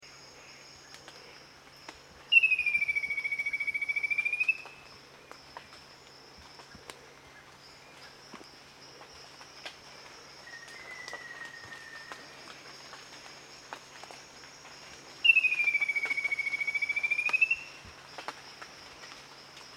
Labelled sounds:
Rufous-capped Antthrush (Formicarius colma)
- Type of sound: song
- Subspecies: amazonicus
- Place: Parauapebas, Para, Brazil
- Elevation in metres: 440
- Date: 2020-02-29 07:00